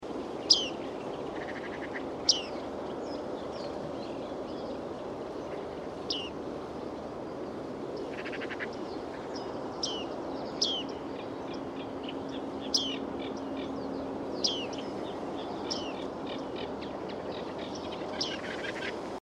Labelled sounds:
Bearded Reedling (Panurus biarmicus)
- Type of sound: call
- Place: Dartford District, Kent, England, United Kingdom
- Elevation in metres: 0
- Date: 2016-06-05 06:00